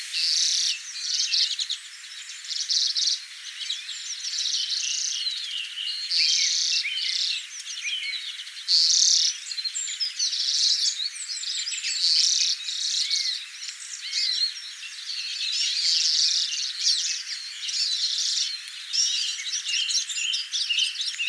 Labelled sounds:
Lesser Redpoll (Acanthis cabaret)
- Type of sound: call
- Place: Middleton Lakes RSPB, Warwickshire, England, United Kingdom
- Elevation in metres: 60
- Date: 2022-03-10 06:30
- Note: Flock of c10 birds feeding actively early morning. High pass filter (1800Hz) applied